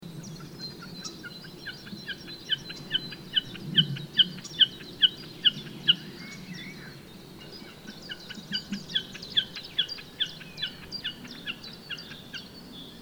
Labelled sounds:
Common Snipe (Gallinago gallinago)
- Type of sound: song
- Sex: male
- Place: Noteć Forest (near Chlebowo), Wielkopolskie Voivodeship, Poland
- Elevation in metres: 70
- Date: 2014-04-12 08:00
- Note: habitat: swamp, old peat mine holes filled up with water, surrounded by temperate coniferous forest